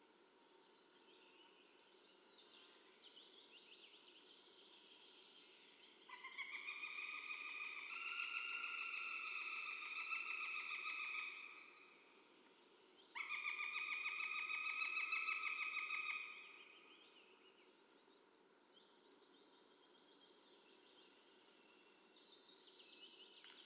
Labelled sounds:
Northern Goshawk (Accipiter gentilis)